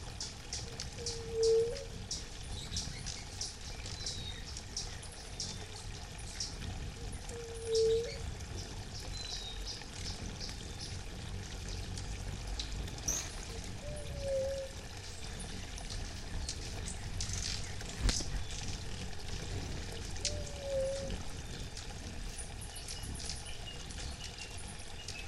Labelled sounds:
White-tipped Dove (Leptotila verreauxi)
- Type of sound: song